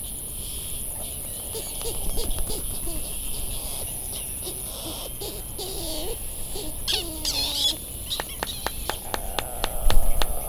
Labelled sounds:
Bonin Petrel (Pterodroma hypoleuca)